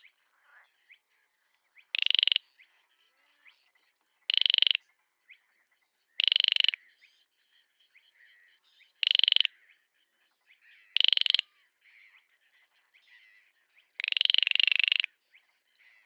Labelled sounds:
Baillon's Crake (Zapornia pusilla)
- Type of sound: song